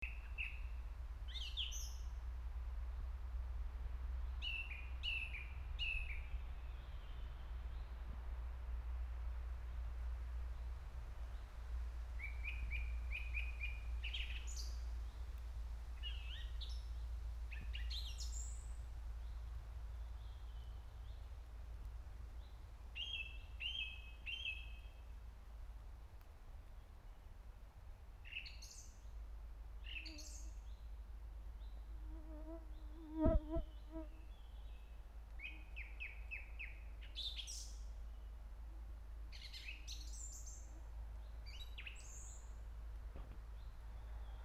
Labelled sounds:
Song Thrush (Turdus philomelos)
- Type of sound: song
- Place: Valkeakoski, Etelä-Pirkanmaa, Pirkanmaa, Finland
- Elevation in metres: 80
- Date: 2016-06-18 20:54
- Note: The Song Thrush was singing about 20 meters away from me, no modification of recording. Recorded with Olympus LS-P2